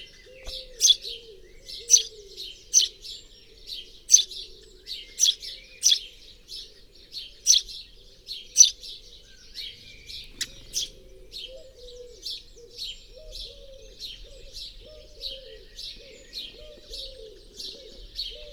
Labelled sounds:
House Sparrow (Passer domesticus)
- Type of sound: call